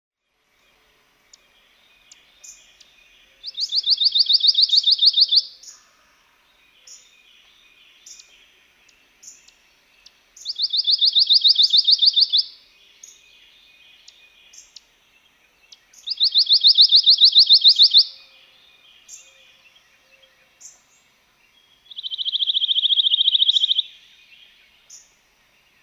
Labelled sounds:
Pine Warbler (Setophaga pinus)
- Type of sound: call, song
- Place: River Lakes Conservation Area near Viera, Brevard Co, Florida, United States
- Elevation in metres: 0
- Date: 2018-04-27 06:32